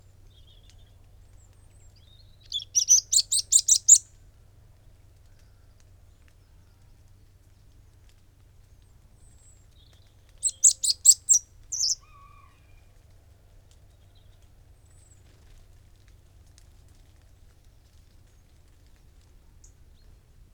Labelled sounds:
European Robin (Erithacus rubecula)
- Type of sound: song
- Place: Ryedale District (near West Heslerton), North Yorkshire, England, United Kingdom
- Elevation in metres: 170
- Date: 2015-10-07 08:12
- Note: Robin song ... not filtered ... parabolic